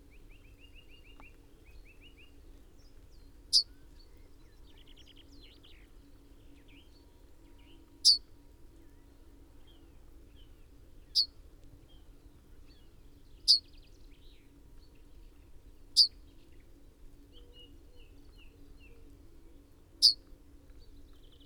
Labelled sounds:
Yellowhammer (Emberiza citrinella)
- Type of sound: call